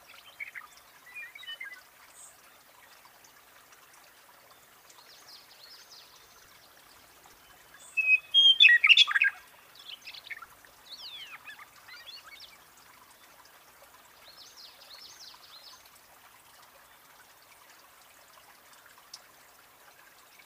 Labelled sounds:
Western Meadowlark (Sturnella neglecta)